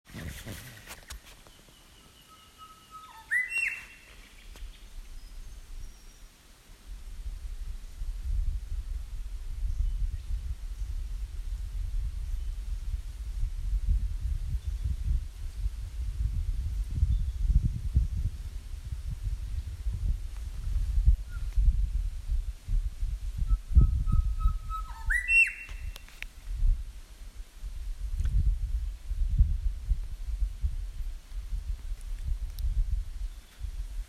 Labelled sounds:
Grey Shrikethrush (Colluricincla harmonica)
- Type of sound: call
- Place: Mount Mee, Moreton Bay Region, Queensland, Australia
- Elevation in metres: 460
- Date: 2023-08-25 11:30
- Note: That little bird (barely bigger than a miner, grey) was VERY curious of me imitating his call, and came closer and closer, calling out (see other files, 4 in all). Very nice interaction! Sorry I am not Australian so not sure about the species, it sounded a bit like a Figbird, yet I only heard a Figbird once so can not say for sure... As soon as someone knowledgeable has 2 minutes to confirm I will update the page. Apologies!